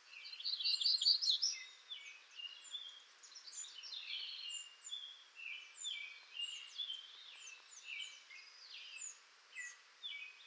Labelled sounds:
Black-throated Grey Warbler (Setophaga nigrescens)
- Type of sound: song